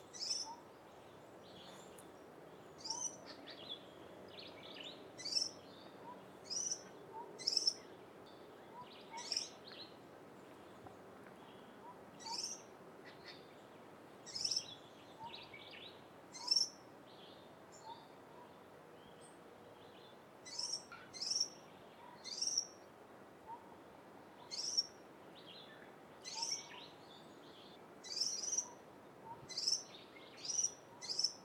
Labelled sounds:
Collared Sunbird (Hedydipna collaris)
- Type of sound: call
- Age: adult
- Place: Sunday's River Valley Local Municipality (near Alexandria), Western District, Eastern Cape, South Africa
- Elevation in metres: 220
- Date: 2021-05-25 10:30
- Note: Bird seen calling the single note call from the tree canopy in a coastal forest in late autumn